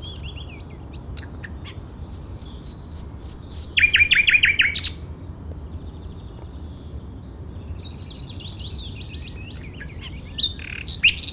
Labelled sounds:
Common Nightingale (Luscinia megarhynchos)
- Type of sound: song